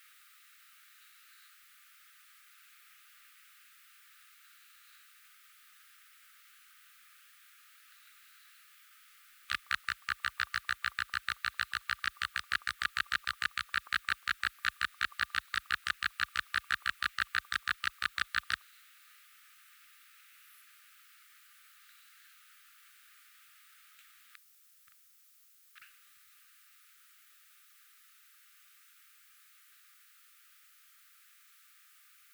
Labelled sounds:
Poecilimon izmirensis
- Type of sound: calling song
- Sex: male
- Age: adult
- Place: Manisa, Sipil Dagh Milli Parki (ca. 5 km südl. Manisa) (27° 26' E, 38° 33' N), elev. 1200 m, coll. K.-G. Heller, location: loc_HEL00003, Turkey
- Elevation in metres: 1200
- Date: 2000-06-15
- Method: studio recording
- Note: original filename: POIZ0001.wav